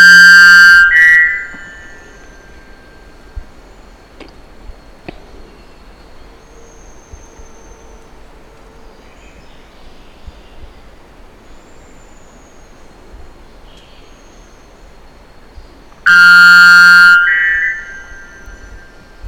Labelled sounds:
White Bellbird (Procnias albus)
- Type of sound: song